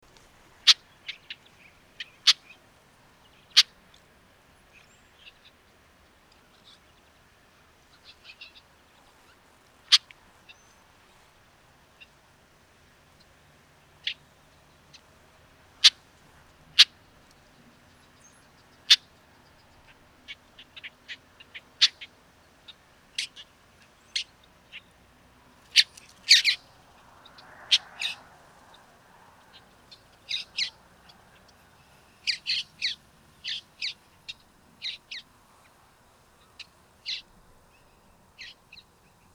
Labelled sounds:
Tricolored Blackbird (Agelaius tricolor)
- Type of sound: call
- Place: Algoma Road, Klamath Falls, Klamath Co., Oregon, United States
- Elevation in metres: 1300
- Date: 2013-07-18 10:00
- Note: natural vocalizations; calls from two females (one much louder and more on focus) perched on a barbed wire through agricultural fields. These birds were part of a loose flock of 30 or so Tricolored, many Brewer's Blackbirds, and some Brown-headed Cowbirds. The calls towards the end of the cut made in flight